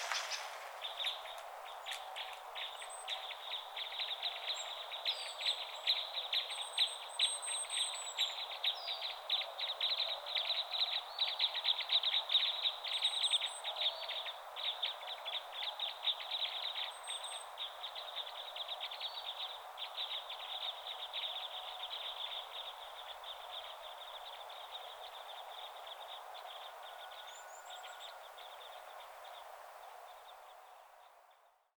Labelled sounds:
Red Crossbill (Loxia curvirostra)